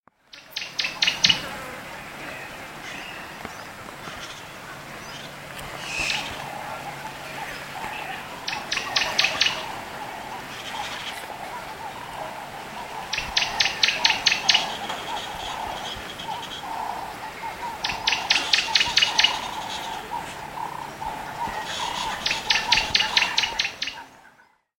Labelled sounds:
Grey-backed Camaroptera (Camaroptera brevicaudata)
- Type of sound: song
- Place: Ngamiland South District, North West, Botswana
- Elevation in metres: 950
- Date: 2014-02-11 11:34